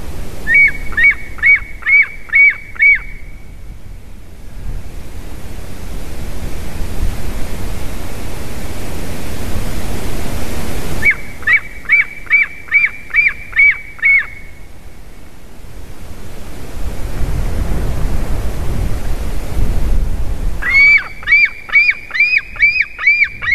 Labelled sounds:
White-tailed Eagle (Haliaeetus albicilla)